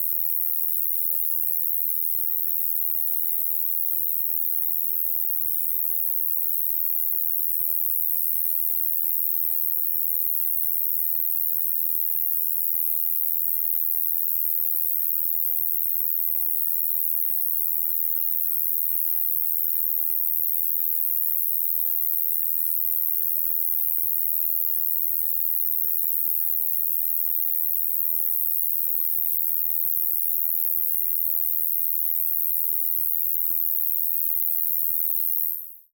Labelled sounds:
Large Conehead (Ruspolia nitidula)
- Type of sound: calling song